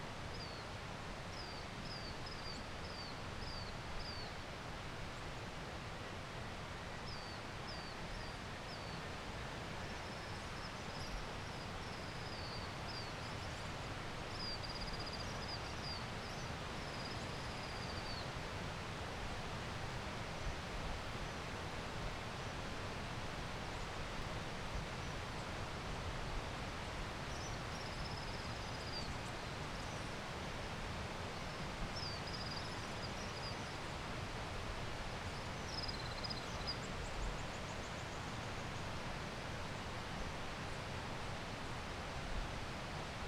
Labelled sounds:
Lemon-browed Flycatcher (Conopias cinchoneti)
- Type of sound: song
- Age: adult
- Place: Sendero PRN Paramo de Miraflores - Garzon, Huila, Colombia
- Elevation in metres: 1900
- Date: 2023-01-14 09:00